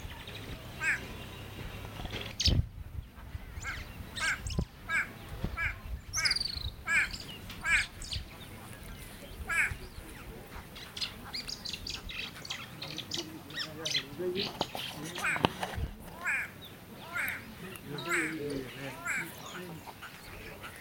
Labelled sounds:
White-bellied Go-away-bird (Crinifer leucogaster)
- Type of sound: call
- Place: Samburu National Reserve, Kenya
- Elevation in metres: 900
- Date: 2023-04-06 14:00